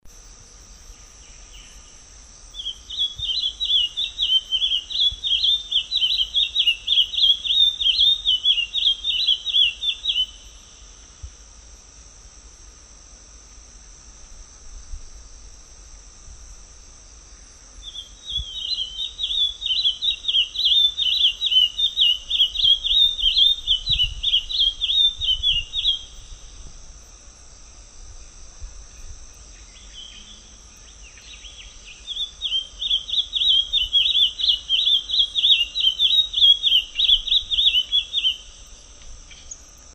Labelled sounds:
Buru Jungle Flycatcher (Eumyias additus)
- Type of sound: song
- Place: Wamlana Village logging road, Buru, Moluccas, Indonesia
- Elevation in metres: 700
- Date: 2009-11-07 08:11